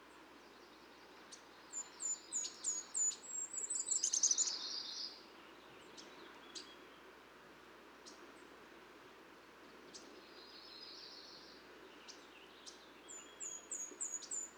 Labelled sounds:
Golden-crowned Kinglet (Regulus satrapa)
- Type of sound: song